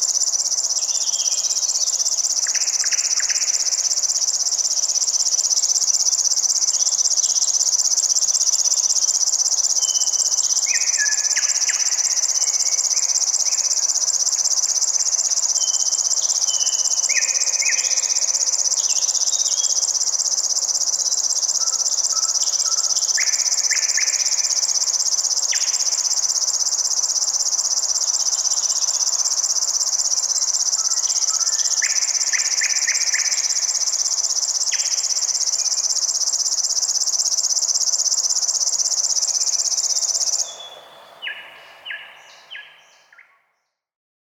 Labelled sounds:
River Warbler (Locustella fluviatilis)
- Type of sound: song